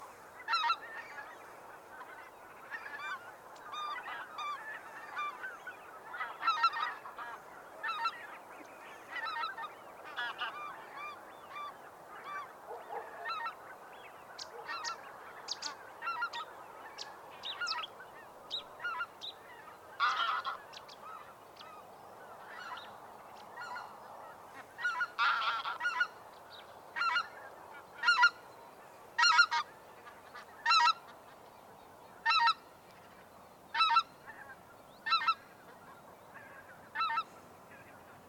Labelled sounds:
Greater White-fronted Goose (Anser albifrons)
- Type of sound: flight call
- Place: Blankenberge, West-Vlaanderen, Vlaanderen, Belgium
- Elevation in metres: 0
- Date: 2019-12-29 10:00
- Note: In a Polder Recorded: Anser albifrons in flight Anser anser 0:10, 0:20, 0:25 Mareca penelope 0:11 Cettia cetti 0:14 Recording equipment: Seenheizer ME66 ZOOM H5